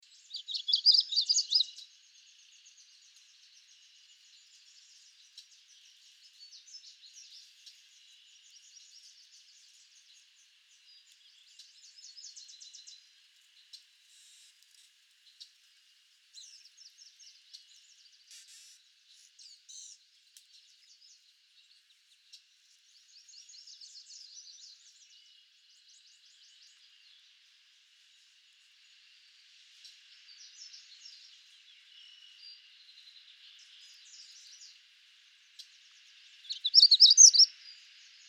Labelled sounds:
Magnolia Warbler (Setophaga magnolia)
- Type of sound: song
- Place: Magee Marsh - boardwalk, Lucas County, Ohio, United States
- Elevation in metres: 170
- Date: 2023-05-15 07:32